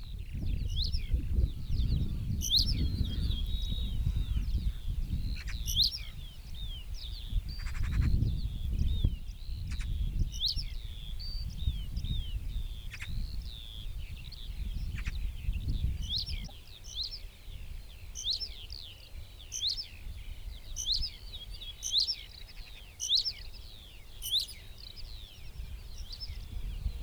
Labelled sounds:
Tawny Pipit (Anthus campestris)
- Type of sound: song